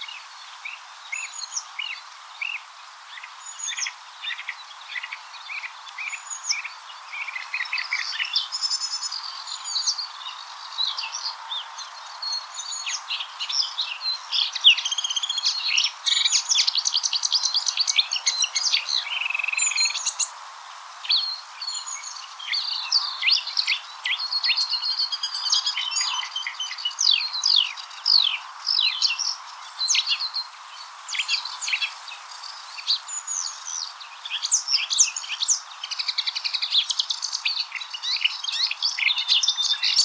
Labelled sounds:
Marsh Warbler (Acrocephalus palustris)
- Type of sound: song